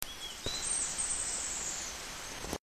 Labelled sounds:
Ashy-headed Tyrannulet (Phyllomyias cinereiceps)
- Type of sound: song
- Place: La Aurora, Galan, Yariguies, Santander, Colombia
- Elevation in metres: 2700
- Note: Former Mystery 872